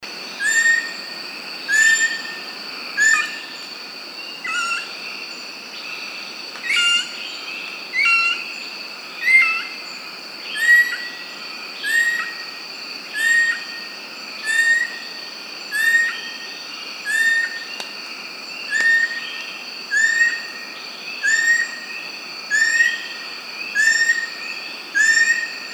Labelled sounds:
Rufous-collared Kingfisher (Actenoides concretus)
- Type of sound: song
- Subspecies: borneanus
- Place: Kubah National Park, nr Park HQ, Sarawak, Malaysia
- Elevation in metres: 180
- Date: 2014-02-16 06:32
- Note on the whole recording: Bird calling as it got light. Presumed to be the same individual as XC170275